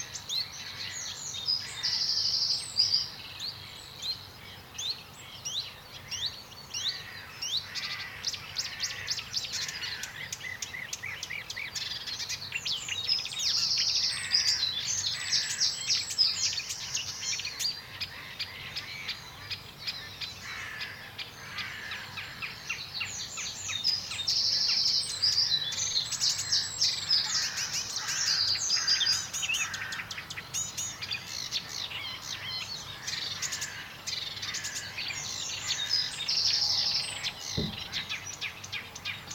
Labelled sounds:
Savi's Warbler (Locustella luscinioides)
- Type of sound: song